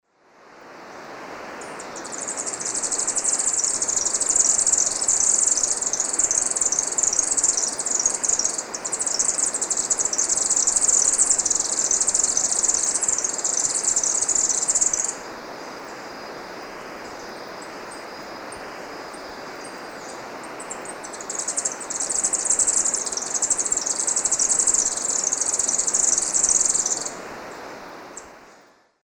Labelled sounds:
Equatorial Greytail (Xenerpestes singularis)
- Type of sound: song
- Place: Zamora-Chinchipe: Río Bombuscaro, Ecuador
- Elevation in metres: 1000
- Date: 1997-11-12